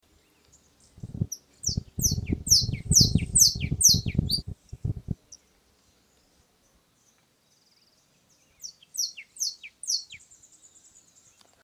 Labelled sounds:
Blue-and-yellow Tanager (Rauenia bonariensis)
- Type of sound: song
- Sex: male
- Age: adult
- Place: Quito, Calderón, Pichincha, Ecuador
- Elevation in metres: 2500
- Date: 2020-04-19 07:30